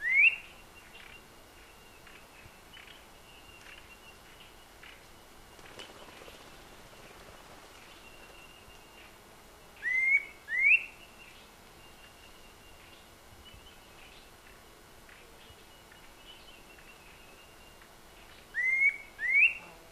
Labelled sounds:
Santa Marta Antpitta (Grallaria bangsi)
- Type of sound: song